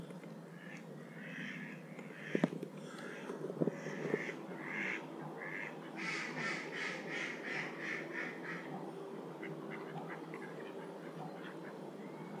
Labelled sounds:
Mallard (Anas platyrhynchos)
- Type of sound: call
- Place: Bobingen / Schwettinger -in Bayern, Germany
- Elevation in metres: 516
- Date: 2022-10-18